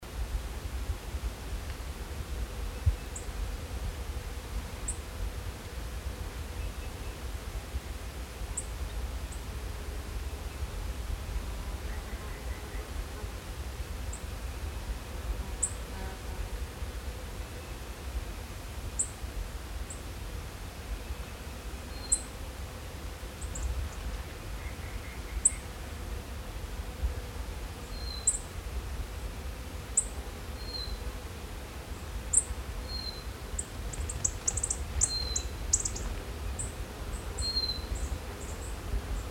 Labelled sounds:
Santa Marta Mountain Tanager (Anisognathus melanogenys)
- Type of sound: call, flight call
- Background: Chlorophonia cyanea (call)
- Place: Magdalena: San Lorenzo ridge, Sierra Nevada de Santa Marta, Colombia
- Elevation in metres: 2220
- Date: 2007-02-11 10:10
- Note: Humid forest. Krabbe (2008) cut 3. Tape reference: B 152-156